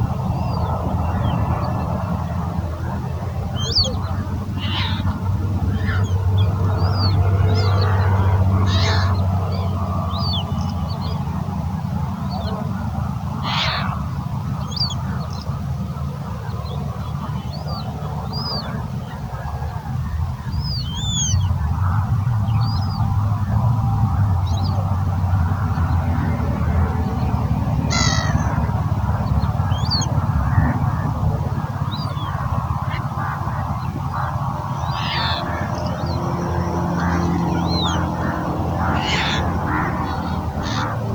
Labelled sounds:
Brown-headed Gull (Chroicocephalus brunnicephalus)